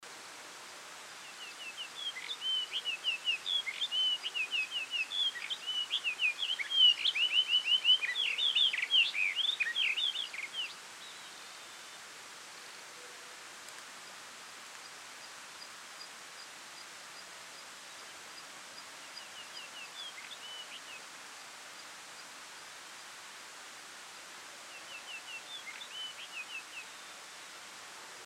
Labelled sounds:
Sentinel Rock Thrush (Monticola explorator)
- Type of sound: song
- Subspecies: explorator
- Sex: male
- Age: adult
- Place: Theewaterskloof Local Municipality, Overberg District Municipality, Western Cape, South Africa
- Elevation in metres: 550
- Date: 2019-10-19 07:49
- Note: I did not actually see this bird singing, but there was one on a rock in the area where the recording was made. I didn't see Cape Rock Thrush in that area